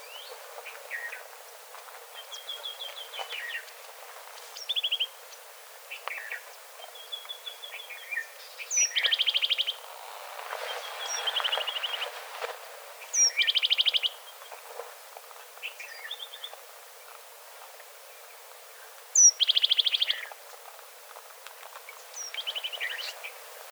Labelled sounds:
White-naped Tit (Machlolophus nuchalis)
- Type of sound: song